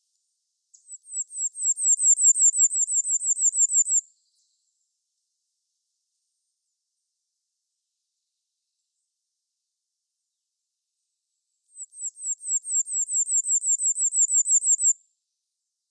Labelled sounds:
Bananaquit (Coereba flaveola)
- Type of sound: song
- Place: Wiltshire, Saint James Parish, Jamaica
- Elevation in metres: 280
- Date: 2016-03-11 08:30